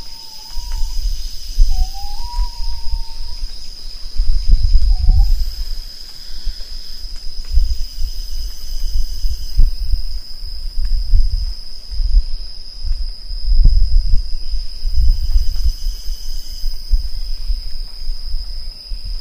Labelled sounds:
Taiwan Green Pigeon (Treron formosae)
- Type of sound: song